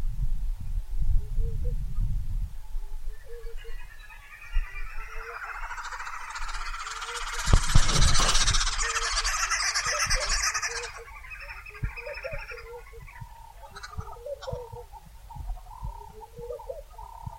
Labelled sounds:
Green Wood Hoopoe (Phoeniculus purpureus)
- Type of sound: call